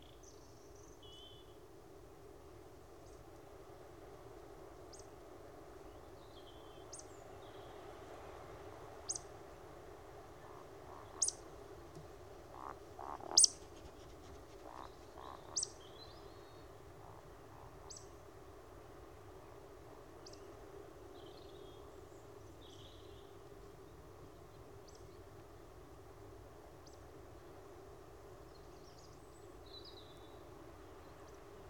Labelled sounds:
Eurasian Woodcock (Scolopax rusticola)
- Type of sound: flight call
- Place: Ireland, Cork, County Cork
- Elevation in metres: 240
- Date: 2020-06-08 22:30